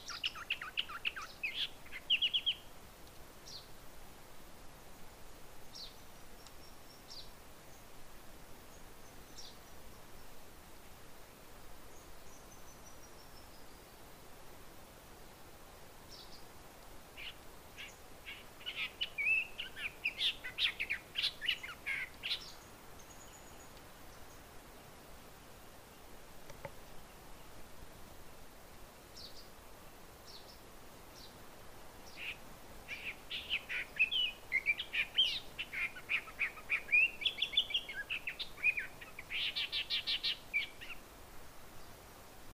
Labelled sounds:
Saipan Reed Warbler (Acrocephalus hiwae)
- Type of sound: song